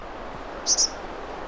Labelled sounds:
Pale-footed Swallow (Orochelidon flavipes)
- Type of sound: call
- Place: Dinira National Park, Lara, Venezuela
- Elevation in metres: 2400
- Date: 1997-12-27 10:00
- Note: ID certainty 100%. (Archiv. tape 62 side A track 27 seq. A)